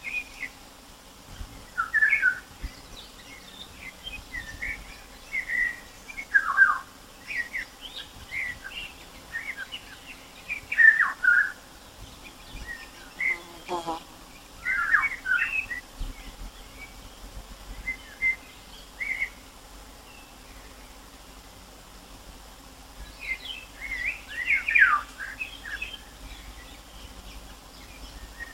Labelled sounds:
Eurasian Golden Oriole (Oriolus oriolus)
- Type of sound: song